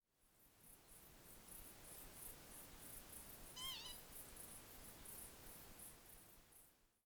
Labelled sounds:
Northern Lapwing (Vanellus vanellus)
- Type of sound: nocturnal flight call
- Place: Gmina Krzemieniewo (near Bojanice), leszczyński, Wielkopolskie, Poland
- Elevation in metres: 80
- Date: 2022-08-17 02:52